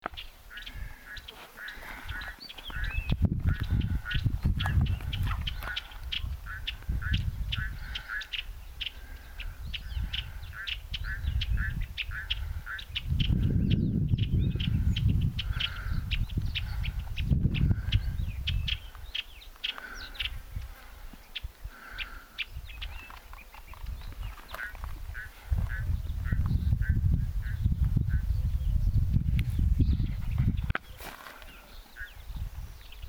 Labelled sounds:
Pririt Batis (Batis pririt)
- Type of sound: call
- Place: Biddulphsberg, Senekal, Free State, South Africa
- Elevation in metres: 1600
- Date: 2019-09-10 08:30